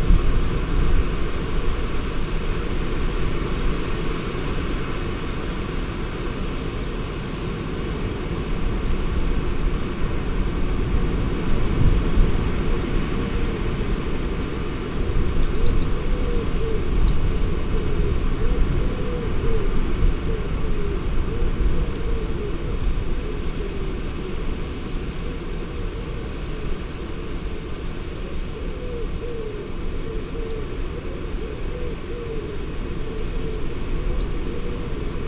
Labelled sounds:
Spotted Flycatcher (Muscicapa striata)